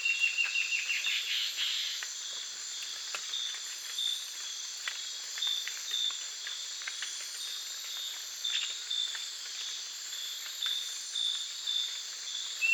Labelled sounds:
Spix's Warbling Antbird (Hypocnemis striata)
- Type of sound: song